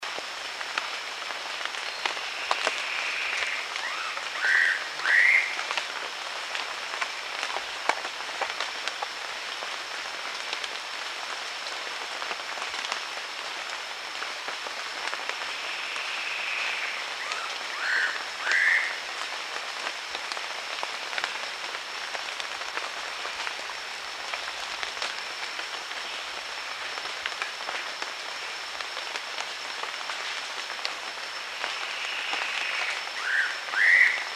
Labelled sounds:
Cryptic Treehunter (Cichlocolaptes mazarbarnetti)
- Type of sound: song, subsong
- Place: Estação Ecológica de Murici, Murici, Alagoas, Brazil
- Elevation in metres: 590
- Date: 2007-04-19 07:55
- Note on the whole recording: DCB 577-1B, see whole take XC 531962